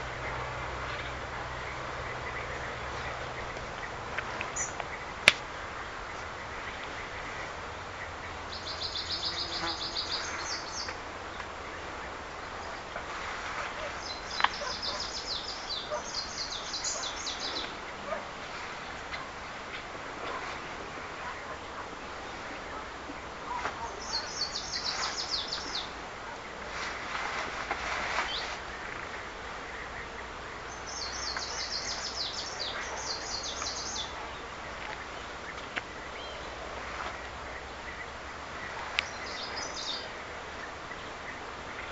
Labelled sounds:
Greenish Warbler (Phylloscopus trochiloides)
- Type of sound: song